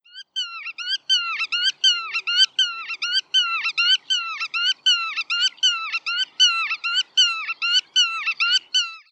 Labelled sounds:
Black-tailed Godwit (Limosa limosa)
- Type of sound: song
- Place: Herculesdammarna, Kristianstad Skåne län, Sweden
- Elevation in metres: 0
- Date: 2019-05-28 06:30